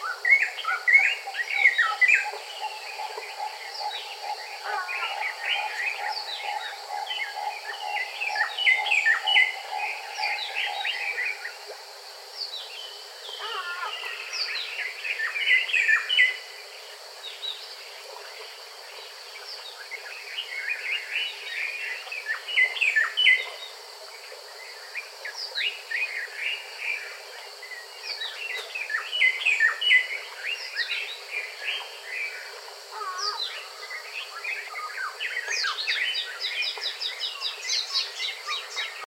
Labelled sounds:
White-browed Robin-Chat (Cossypha heuglini)
- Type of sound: call